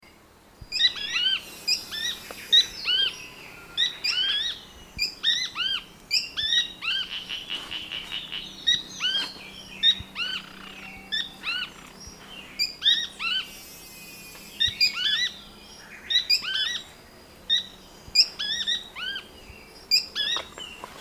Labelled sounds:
Stripe-breasted Spinetail (Synallaxis cinnamomea)
- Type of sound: call
- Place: Hormiguero (Recurvebill Bushbird) ProAves reserve, Colombia
- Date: 2010-04-20